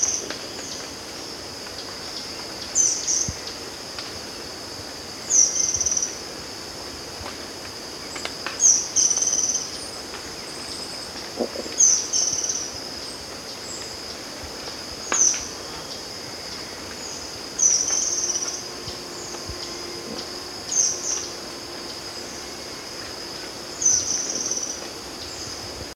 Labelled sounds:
Ornate Stipplethroat (Epinecrophylla ornata)
- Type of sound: song